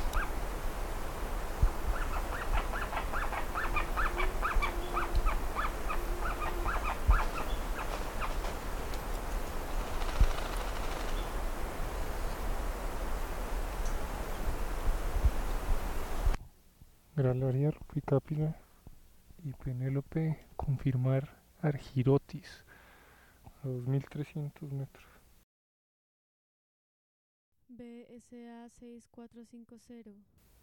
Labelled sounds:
Chestnut-crowned Antpitta (Grallaria ruficapilla)